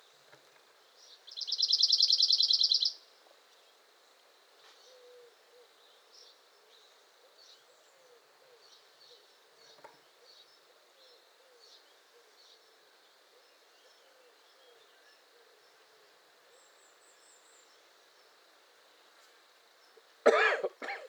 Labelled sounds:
Cirl Bunting (Emberiza cirlus)
- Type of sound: song
- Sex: male
- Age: adult
- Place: Écouflant, Maine-et-Loire, Pays de la Loire, France
- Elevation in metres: 30
- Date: 2020-07-19 11:30